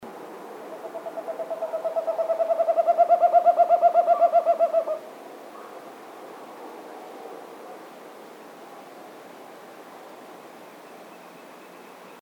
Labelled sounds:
Long-tufted Screech Owl (Megascops sanctaecatarinae)
- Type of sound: song
- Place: Hotel Veraneio Hampel, São Francisco de Paula, RS, Brazil
- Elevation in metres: 890
- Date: 2008-08-04 18:18